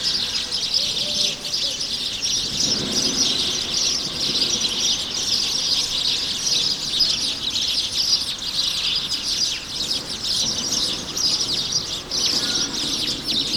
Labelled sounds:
House Sparrow (Passer domesticus)